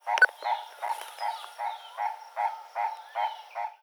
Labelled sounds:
Purple-crested Turaco (Gallirex porphyreolophus)
- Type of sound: call
- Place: Makhado (near Louis Trichardt), Far North, Limpopo, South Africa
- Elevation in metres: 1000
- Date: 2019-10-11 07:00
- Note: Calling in suburban garden